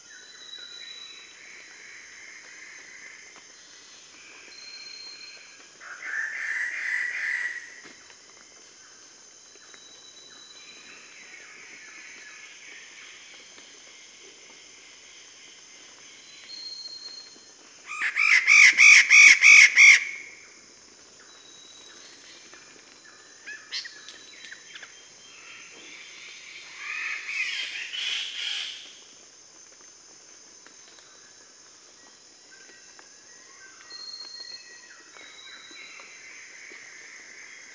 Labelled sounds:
Standardwing (Semioptera wallacii)
- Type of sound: song